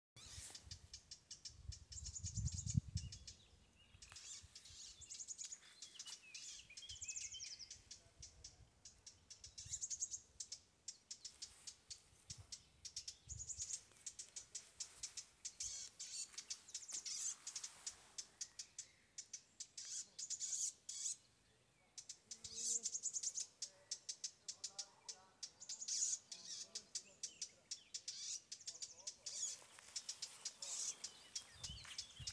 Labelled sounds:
Eurasian Blackcap (Sylvia atricapilla)
- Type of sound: alarm call
- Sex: male
- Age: adult
- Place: Viverone, Province of Biella, Piedmont, Italy
- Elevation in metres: 380
- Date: 2023-03-16 15:42